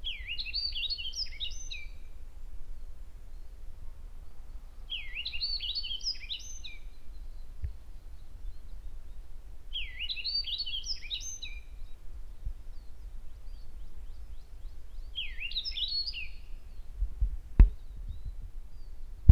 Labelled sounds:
Rustic Bunting (Emberiza rustica)
- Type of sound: song